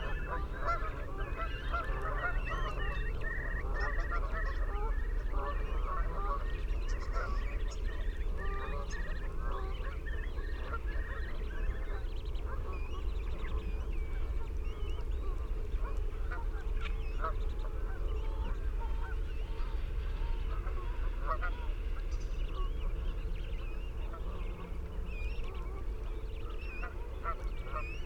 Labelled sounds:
Canada Goose (Branta canadensis)
- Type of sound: call